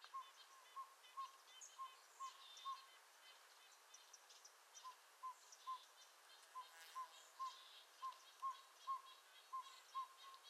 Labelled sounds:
Mountain Pygmy Owl (Glaucidium gnoma)
- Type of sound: call